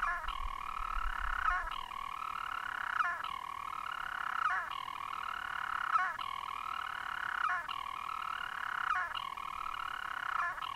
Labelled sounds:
European Storm Petrel (Hydrobates pelagicus)
- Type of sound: song